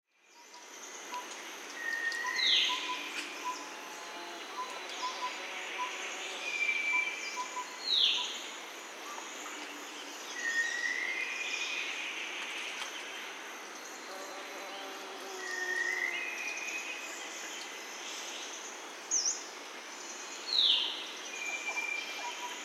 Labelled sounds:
Marbled Wren-Babbler (Turdinus marmoratus)
- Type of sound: song
- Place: Fraser's Hill, Pahang, Malaysia
- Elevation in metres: 1200
- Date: 2014-03-09 08:00